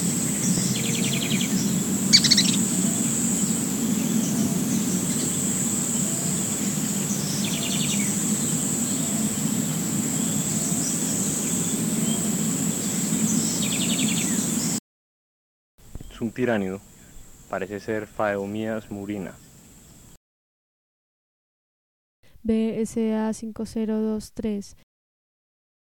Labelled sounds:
Mouse-colored Tyrannulet (Phaeomyias murina)